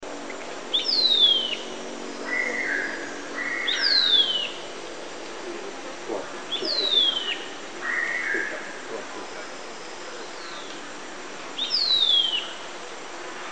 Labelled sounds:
Boyer's Cuckooshrike (Coracina boyeri)
- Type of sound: call?
- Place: Nymbokrang, Indonesia
- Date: 2019-08-14 10:52